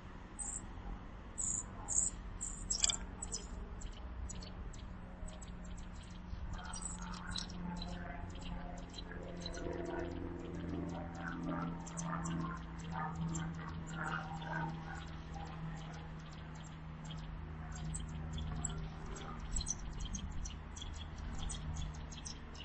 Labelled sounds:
Eurasian Nuthatch (Sitta europaea)